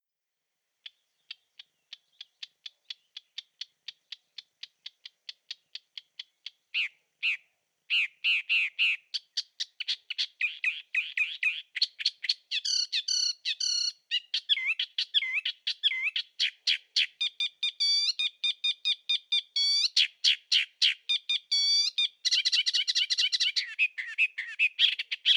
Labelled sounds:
Thick-billed Warbler (Arundinax aedon)
- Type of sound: song
- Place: Muraviovka Park, Russian Federation
- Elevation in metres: 120
- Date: 2017-06-09 00:30